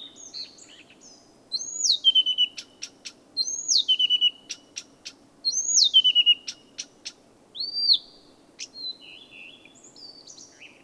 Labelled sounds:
Blyth's Reed Warbler (Acrocephalus dumetorum)